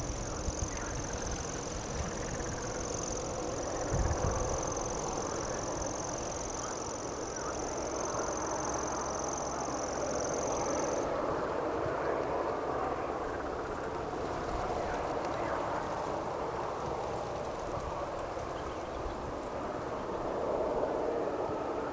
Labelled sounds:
Common Grasshopper Warbler (Locustella naevia)
- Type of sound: song